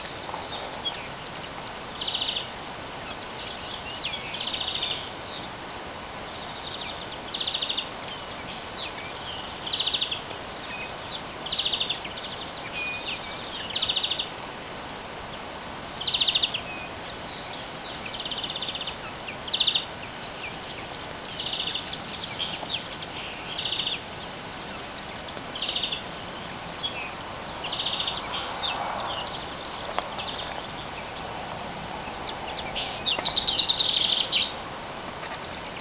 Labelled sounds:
Common Linnet (Linaria cannabina)
- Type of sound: song